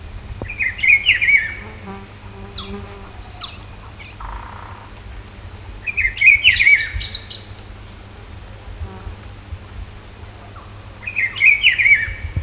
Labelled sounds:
Rufous-browed Peppershrike (Cyclarhis gujanensis)
- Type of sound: song
- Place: Cocha Cashu Biological Station, Manu National Park, Peru
- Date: 2001-10-21